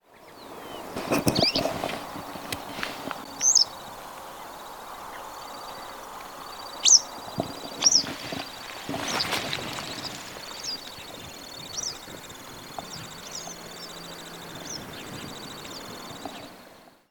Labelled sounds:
Western Yellow Wagtail (Motacilla flava)
- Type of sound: call
- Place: Salekhard, Priuralsky District, Yamalo-Nenetskiy, Russian Federation
- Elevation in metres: 10
- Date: 2018-06-07 16:00